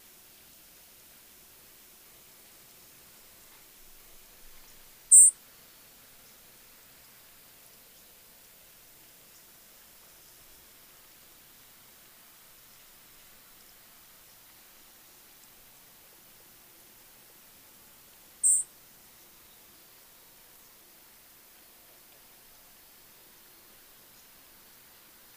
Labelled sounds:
Lincoln's Sparrow (Melospiza lincolnii)
- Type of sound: call